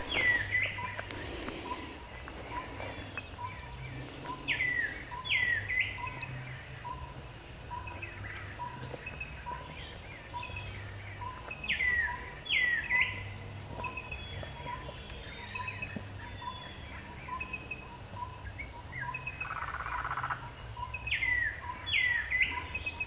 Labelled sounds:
African Emerald Cuckoo (Chrysococcyx cupreus)
- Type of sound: song
- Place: Atewa Forest, Ghana
- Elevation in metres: 600
- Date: 2021-10-30 07:30